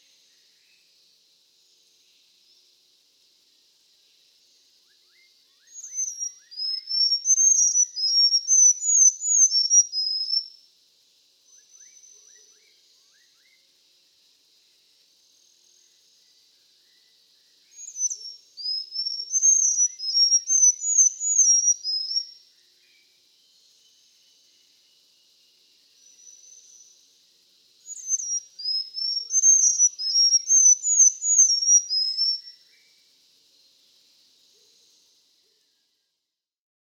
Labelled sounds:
Rufous-browed Flycatcher (Anthipes solitaris)